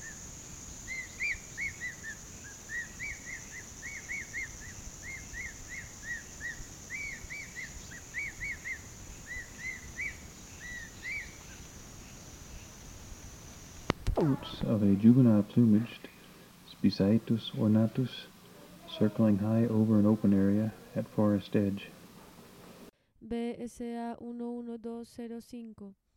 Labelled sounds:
Ornate Hawk-Eagle (Spizaetus ornatus)
- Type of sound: song